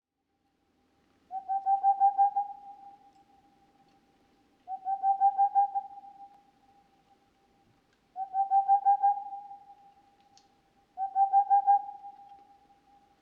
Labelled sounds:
Boreal Owl (Aegolius funereus)
- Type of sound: song
- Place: Björnarbo, Jumkil, Uppland, Sweden
- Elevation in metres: 60
- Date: 2022-03-12 19:17